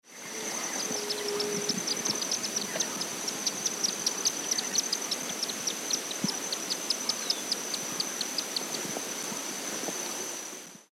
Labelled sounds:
Sick's Swift (Chaetura meridionalis)
- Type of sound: call
- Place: Jujuy: 1 km N PN Calilegua: Bananal, Argentina
- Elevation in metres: 600
- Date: 2000-02-20 19:30
- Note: Tape ref.: A 393-396